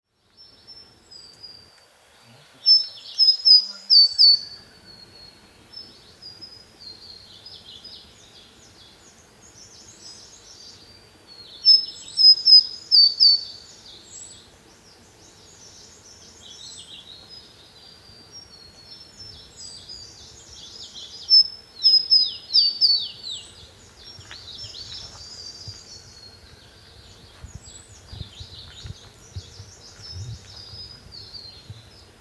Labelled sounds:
Large-billed Leaf Warbler (Phylloscopus magnirostris)
- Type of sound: song
- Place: Spruce zone, Chelela road, Paro, Bhutan
- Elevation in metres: 3600
- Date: 2018-06-09 08:30
- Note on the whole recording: Commonly heard in the spruce forest. Photographed after recording, using playback. Mono. Røde NTG-3/MixPre-3